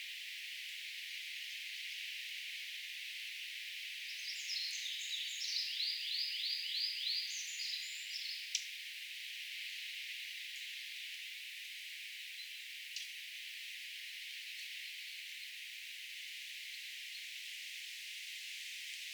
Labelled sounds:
Olive-backed Pipit (Anthus hodgsoni)
- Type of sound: song